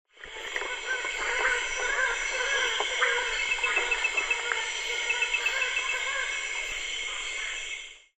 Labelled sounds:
Spot-breasted Ibis (Bostrychia rara)
- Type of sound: call
- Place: Ankasa NR, Ghana
- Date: 2022-03-25 18:30
- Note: A few birds coming to roost, only heard briefly at a distance